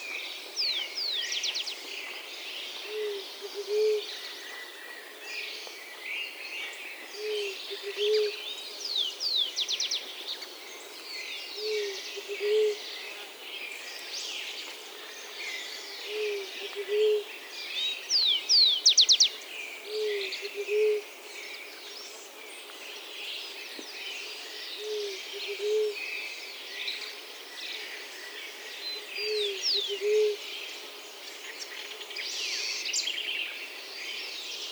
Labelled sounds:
Yungas Dove (Leptotila megalura)
- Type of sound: song